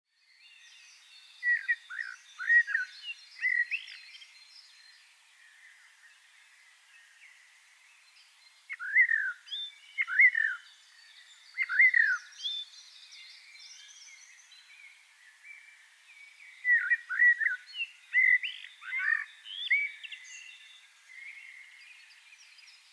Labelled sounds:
Common Blackbird (Turdus merula)
- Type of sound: call, song
- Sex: male
- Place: Madonas novads, Vidzeme, Latvia
- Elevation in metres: 100
- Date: 2017-05-11 04:45
- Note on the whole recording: In the snow. Took calls after 03:34 One of a series of longer recordings of probably the same individual. Recorded from Webcam Lesser spotted eagle (Mazais erglis) 2, Madonas novads, Vidzeme, Latvia